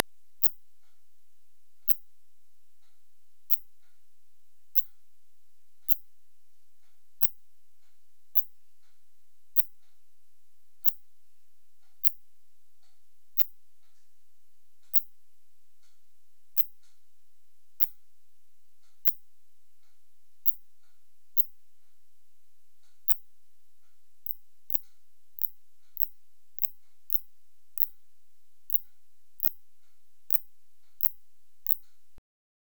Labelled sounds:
Mediterranean Katydid (Phaneroptera nana)
- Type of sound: ? calling song
- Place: Baden-Württemberg, Heidelberg, 28 vii 2018, coll. Martina Heller, location:, Germany
- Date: 2018-08-01 02:22